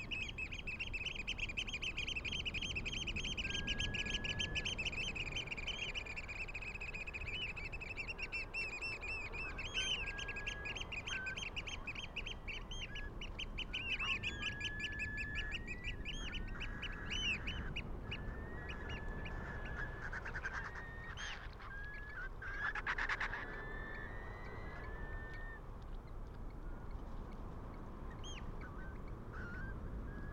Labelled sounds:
Eurasian Whimbrel (Numenius phaeopus)
- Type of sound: call